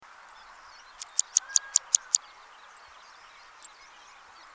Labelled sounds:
Zitting Cisticola (Cisticola juncidis)
- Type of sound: call
- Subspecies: terrestris
- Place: Malawi, Lilongwe airport dambo, Central Region
- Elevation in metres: 1220
- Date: 2015-12-04 07:43